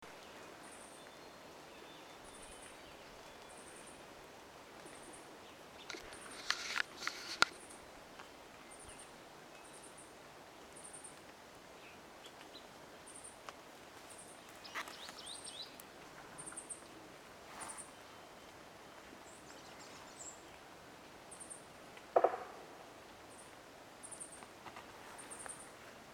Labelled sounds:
Pale-billed Woodpecker (Campephilus guatemalensis)
- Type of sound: drumming
- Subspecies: guatemalensis
- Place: Carretera al Nor-oeste de Rancho Ebenezer, Departamento de Francisco Morazán, Honduras
- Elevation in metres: 1700
- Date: 2017-07-29 09:00